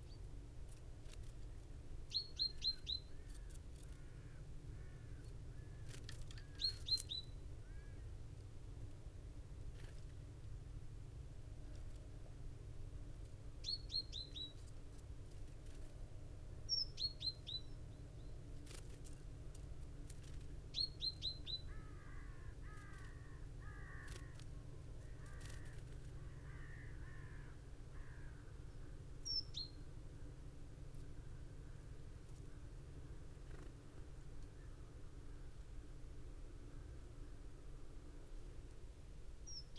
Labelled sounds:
Common Chaffinch (Fringilla coelebs)
- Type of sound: call